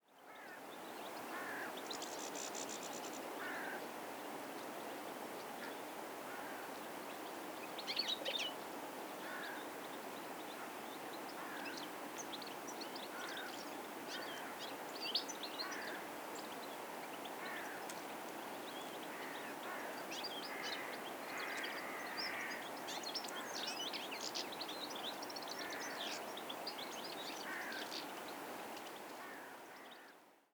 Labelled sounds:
European Goldfinch (Carduelis carduelis)
- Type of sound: call, song
- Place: Gemeinde Schlins (near Schlins), Feldkirch, Vorarlberg, Austria
- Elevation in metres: 550
- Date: 2021-12-23 14:00